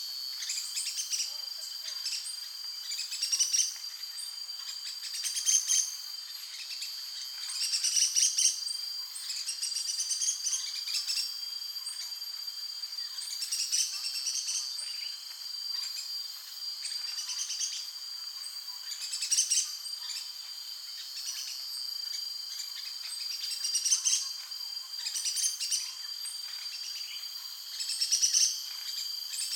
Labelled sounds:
Buff-rumped Woodpecker (Meiglyptes tristis)
- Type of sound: call
- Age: adult
- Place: Lenggor, Mersing District (near Kahang), Johor, Malaysia
- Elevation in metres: 60
- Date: 2023-07-23 08:46
- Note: four birds seen foraging together